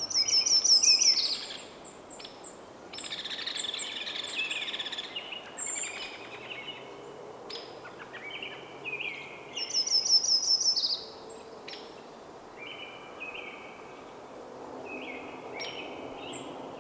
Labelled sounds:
Myrtle Warbler (Setophaga coronata)
- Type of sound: song